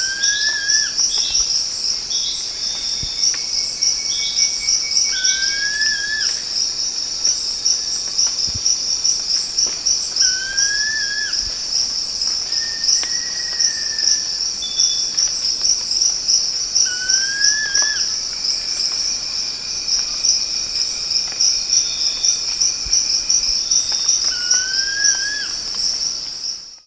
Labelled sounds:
Rufous-tailed Flatbill (Ramphotrigon ruficauda)
- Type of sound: song?